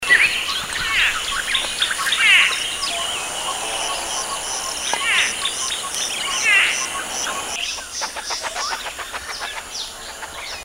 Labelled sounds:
Splendid Starling (Lamprotornis splendidus)
- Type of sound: call
- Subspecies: splendidus
- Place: Mankon Sacred Forest, Mankon, Cameroon
- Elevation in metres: 1300
- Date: 2012-04-03
- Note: Seen calling from the canopy of primary forest patch then flying off